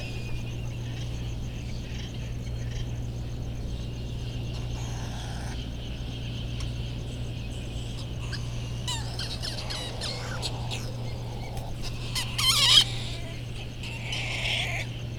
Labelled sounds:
Bonin Petrel (Pterodroma hypoleuca)